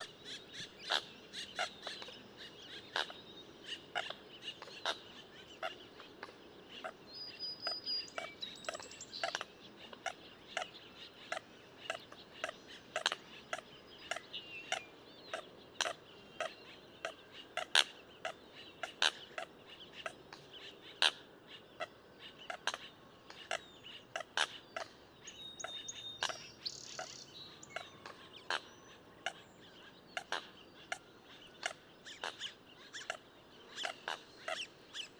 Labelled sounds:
American Coot (Fulica americana)
- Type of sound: call
- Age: adult, nestling
- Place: Iztapalapa (near Ciudad de México), Ciudad de México, Mexico
- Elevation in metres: 2200
- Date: 2023-07-21 08:33